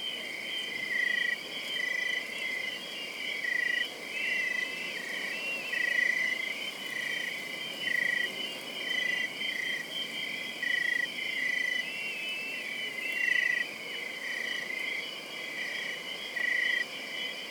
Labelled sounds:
Montane Nightjar (Caprimulgus poliocephalus)
- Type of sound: song